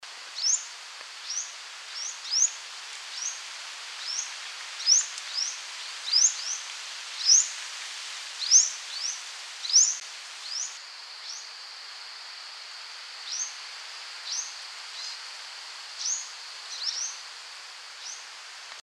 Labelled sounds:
Handsome Sunbird (Aethopyga bella)
- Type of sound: call
- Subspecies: bonita
- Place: Nug-As Forest, Alcoy, Cebu, Central Visayas, Philippines
- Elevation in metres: 750
- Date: 2020-02-29 05:59